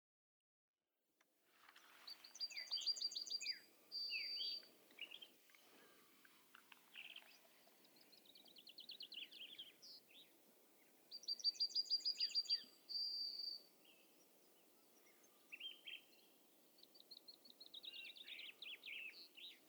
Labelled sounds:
Yellowhammer (Emberiza citrinella)
- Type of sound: song
- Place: Hosbjor, Ringsaker, County of Hedmark, Norway
- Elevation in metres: 150
- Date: 2016-04-13 04:13